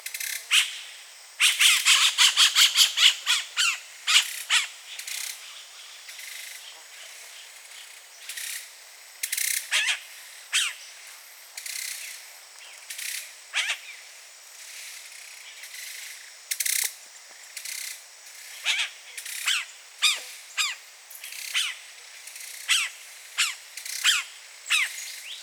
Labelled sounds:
Yellow-rumped Cacique (Cacicus cela)
- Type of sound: call
- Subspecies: cela
- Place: Sani Lodge, Sucumbíos, Ecuador
- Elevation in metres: 240
- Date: 2019-06-25 09:30